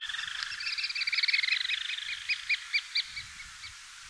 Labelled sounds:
Common Miner (Geositta cunicularia)
- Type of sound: call
- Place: Pomacocha Lake, Junín, Peru
- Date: 2008-08-08 07:30
- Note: ID certainty 100%. (Archiv. tape 539 side A track 27 seq. A)